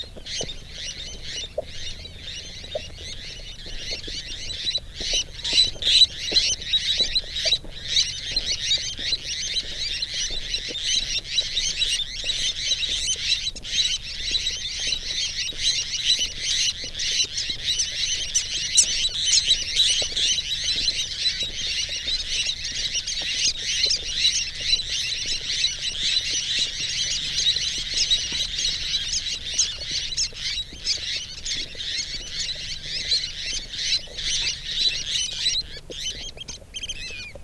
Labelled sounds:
Least Tern (Sternula antillarum)
- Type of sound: flight call
- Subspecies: browni
- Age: adult
- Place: Salina, Sinaloa, Mexico
- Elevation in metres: 0
- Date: 2020-06-10 07:00